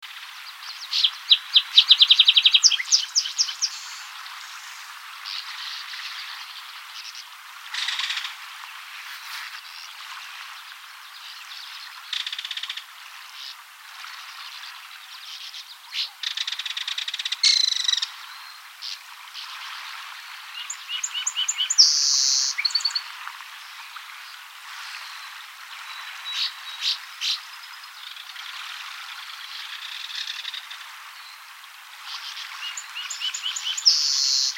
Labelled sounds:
Belted Kingfisher (Megaceryle alcyon)
- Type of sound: call
- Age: adult
- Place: Warrior Point Trail, Sauvie Island, Columbia County, Oregon, United States
- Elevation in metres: 10
- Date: 2020-05-24 10:03